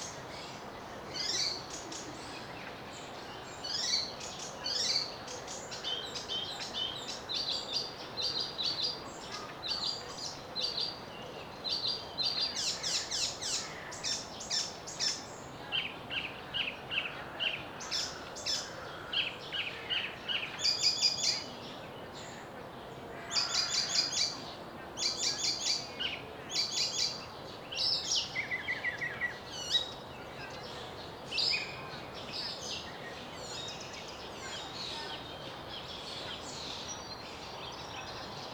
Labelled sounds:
Icterine Warbler (Hippolais icterina)
- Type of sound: song